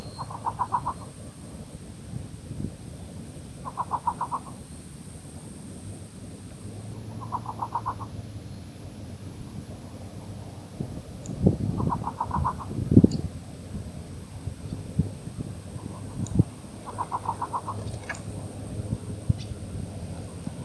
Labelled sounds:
Least Bittern (Ixobrychus exilis)
- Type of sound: song
- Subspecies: exilis
- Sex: male
- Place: Celery Fields, Sarasota, Sarasota County, Florida, United States
- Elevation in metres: 0
- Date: 2018-07-04 10:30
- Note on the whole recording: Natural vocalizations of adult male Least Bittern Recorded using Nokia Lumia 6353 with Audio Recorder HiFi app; edited with Audacity: high-pass filter and volume amplification. Partly cloudy skies, light wind, 33°C